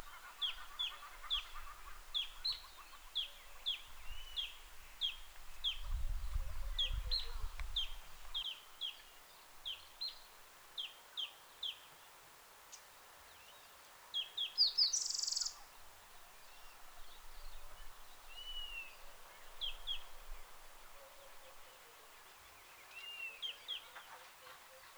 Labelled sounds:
White-bellied Sunbird (Cinnyris talatala)
- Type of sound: call, song
- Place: Mpala Safari Lodge, South Africa
- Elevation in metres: 360
- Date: 2018-11-12 08:07